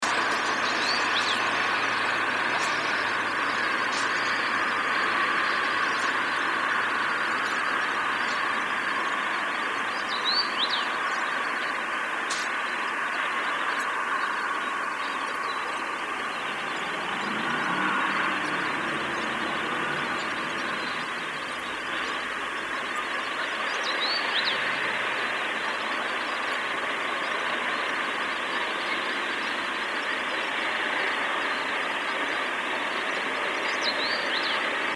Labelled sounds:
Common Rosefinch (Carpodacus erythrinus)
- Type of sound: song
- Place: Biryulevo Zapadnoye (near Moskva), Moskva, Moscow, Russian Federation
- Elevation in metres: 180
- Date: 2020-05-28 12:00